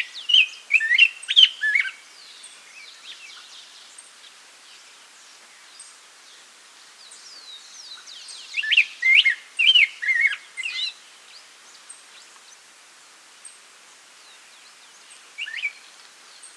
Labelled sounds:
Black-backed Grosbeak (Pheucticus aureoventris)
- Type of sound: song